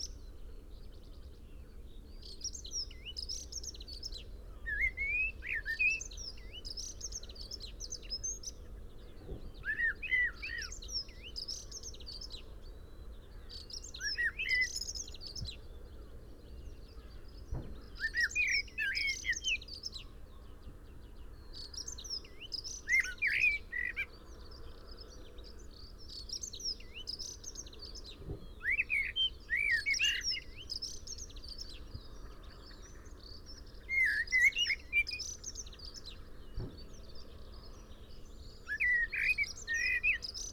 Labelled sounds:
Common Blackbird (Turdus merula)
- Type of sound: song